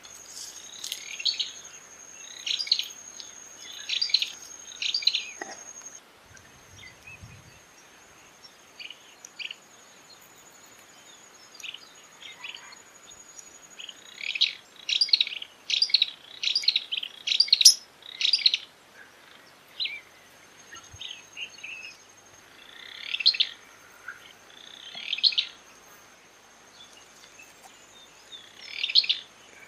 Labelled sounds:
Tawny-crowned Pygmy Tyrant (Euscarthmus meloryphus)
- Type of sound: song
- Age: adult
- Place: Parque Estadual do Esphinillo Barra do Quaraí, Brazil
- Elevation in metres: 70
- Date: 2021-11-03 11:23